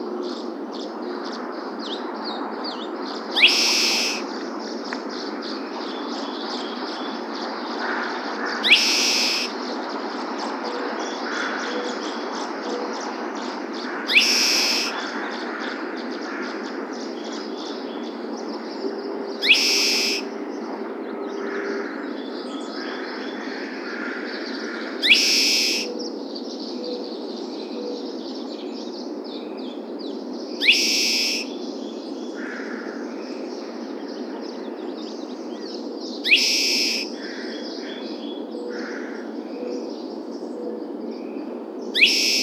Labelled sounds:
Spotted Towhee (Pipilo maculatus)
- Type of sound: song